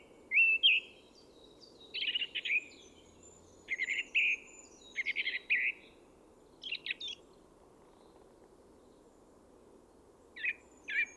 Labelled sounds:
Song Thrush (Turdus philomelos)
- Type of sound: song